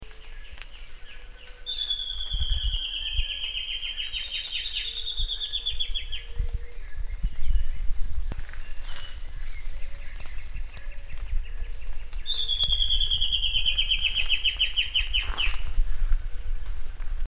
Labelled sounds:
White-bellied Antbird (Myrmeciza longipes)
- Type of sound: song
- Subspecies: boucardi
- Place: P.N. Mana Dulce, Cundinamarca?, Colombia
- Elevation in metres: 500
- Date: 2008-02-18 07:10